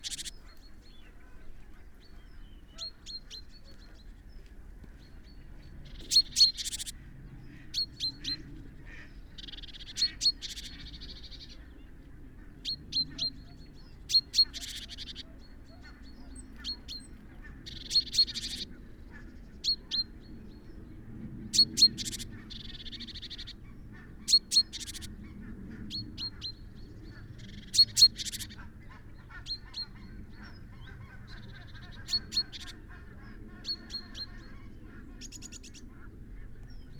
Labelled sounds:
Great Tit (Parus major)
- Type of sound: call
- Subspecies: newtoni
- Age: adult
- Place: Caerlaverock WWT, Dumfriesshire, Scotland, United Kingdom
- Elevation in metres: 10
- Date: 2022-01-31 08:11